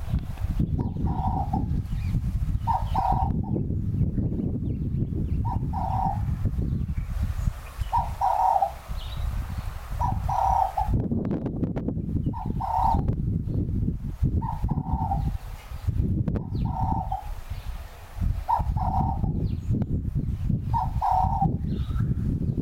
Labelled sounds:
Ring-necked Dove (Streptopelia capicola)
- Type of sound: call